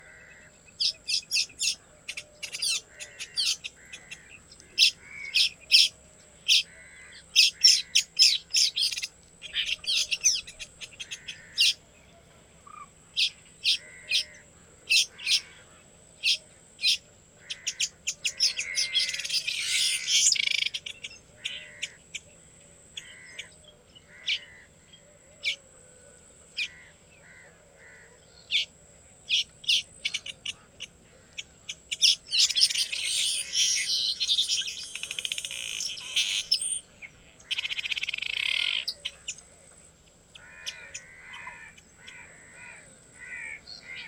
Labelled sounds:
Rüppell's Weaver (Ploceus galbula)
- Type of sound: call, song
- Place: East Khwar, Salalah, Oman
- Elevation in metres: 0
- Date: 2018-11-17 08:50